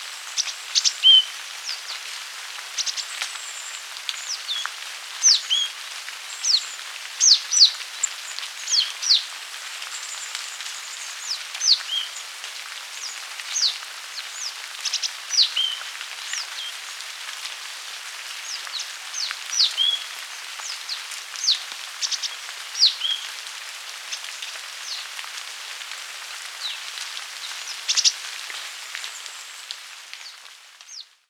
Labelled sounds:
Rufous-vented Tit (Periparus rubidiventris)